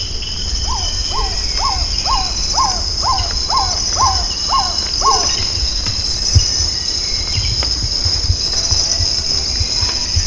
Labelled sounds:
Black-tailed Trogon (Trogon melanurus)
- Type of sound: call
- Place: Cocha Cashu Biological Station, Manu National Park, Peru
- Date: 2001-09-07
- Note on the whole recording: Certainty: 80%. series of four bouts of calling. Habitat: Evergreen lowland forest, Flood plain forest. Ref: CC6A627